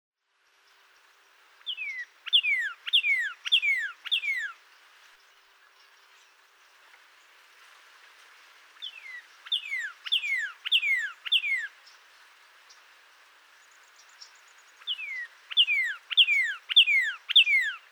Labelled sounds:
Northern Cardinal (Cardinalis cardinalis)
- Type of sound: song
- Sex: male
- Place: Pine Island Conservation Area, Merritt Island, Florida, United States
- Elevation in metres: 0
- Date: 2014-01-17 10:32
- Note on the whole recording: sang in the open on a small dead tree, held wings away from body a couple of centimeters while singing